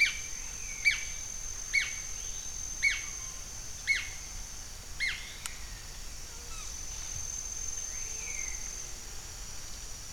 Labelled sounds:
Paradise Jacamar (Galbula dea)
- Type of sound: song